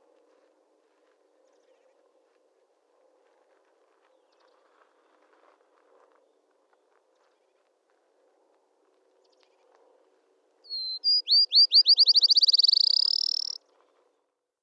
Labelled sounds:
Black-chinned Sparrow (Spizella atrogularis)
- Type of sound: song